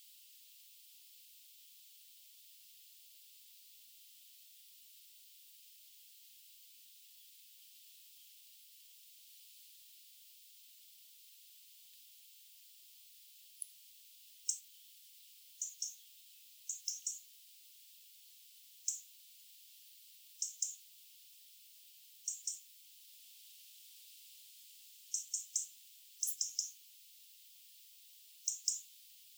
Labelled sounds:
European Robin (Erithacus rubecula)
- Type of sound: call